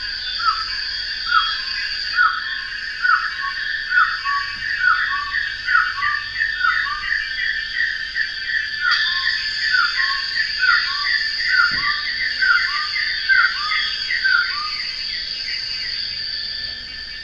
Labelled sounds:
Hainan Partridge (Arborophila ardens)
- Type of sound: song
- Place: Jianfengling Nature Reserve, Hainan Island, China
- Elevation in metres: 950
- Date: 2017-05-08 15:30
- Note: Two sets of calls, with artificially short interval between them